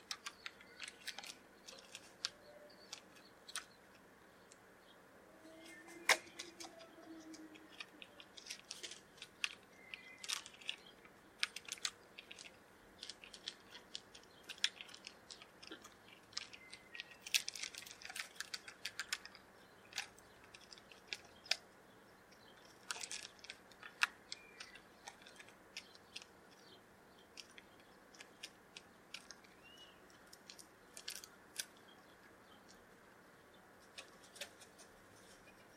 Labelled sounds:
Hooded Crow (Corvus cornix)